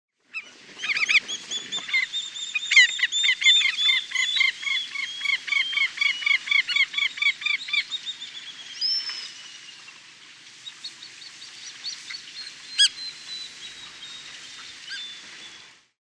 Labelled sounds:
Water Thick-knee (Burhinus vermiculatus)
- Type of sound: song
- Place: Shakawe River Lodge area, Botswana
- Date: 2016-11-20 8:00